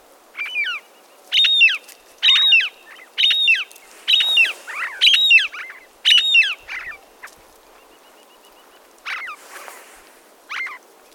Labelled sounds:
Snow Partridge (Lerwa lerwa)
- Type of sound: call
- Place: Sela pass area, Arrunachal Pradesh, India
- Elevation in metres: 3800
- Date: 2017-02-28 07:00